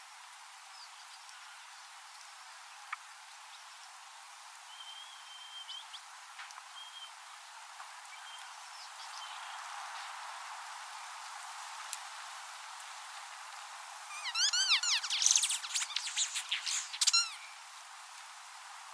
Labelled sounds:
Little Weaver (Ploceus luteolus)
- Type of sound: song